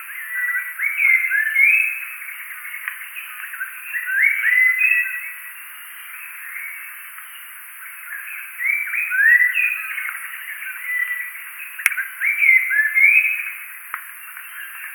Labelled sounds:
Tanzanian Illadopsis (Illadopsis distans)
- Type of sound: song
- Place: Dibililo camp, Mafwemiro forest, Mpwapwa, Dodoma Region, Tanzania
- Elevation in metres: 1972
- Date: 2019-06-04 06:37